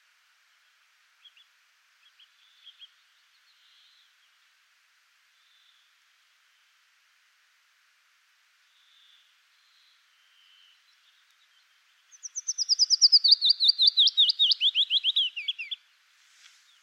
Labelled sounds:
Willow Warbler (Phylloscopus trochilus)
- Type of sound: song